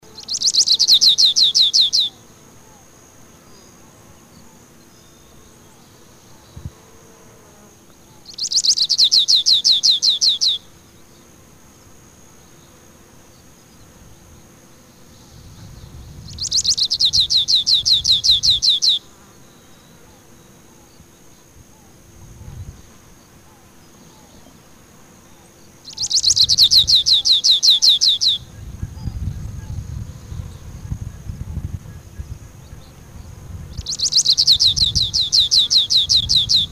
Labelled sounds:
Stripe-tailed Yellow Finch (Sicalis citrina)
- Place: Tapira, Minas Gerais State, Brazil
- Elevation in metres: 1100
- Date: 2006-02-06 08:00